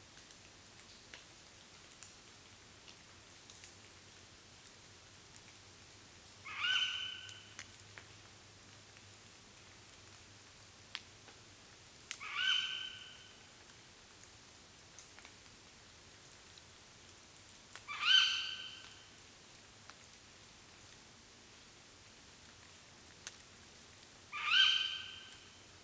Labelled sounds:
Tawny Owl (Strix aluco)